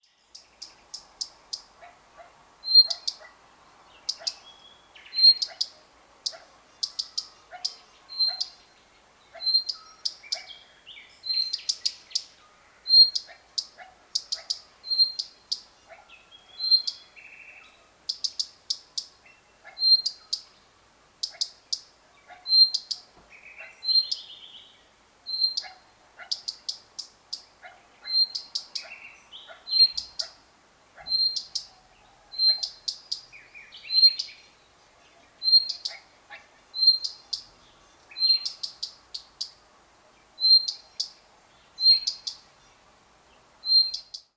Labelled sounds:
Common Redstart (Phoenicurus phoenicurus)
- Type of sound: call
- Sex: male
- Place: Sant'Egidio alla Vibrata, TE, Italy
- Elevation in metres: 240
- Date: 2016-05-28 20:00
- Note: Male calling at sunset, close to the nest containing 1 week old chicks